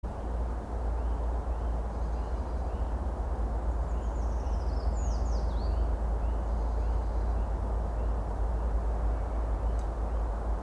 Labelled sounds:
Eurasian Treecreeper (Certhia familiaris)
- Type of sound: song
- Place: Cheboksary, Gorod Cheboksary, Chuvashia, Russian Federation
- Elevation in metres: 190
- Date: 2020-03-28 10:00